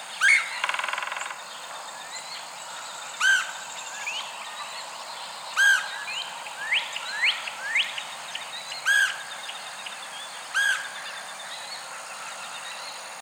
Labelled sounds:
Red-headed Woodpecker (Melanerpes erythrocephalus)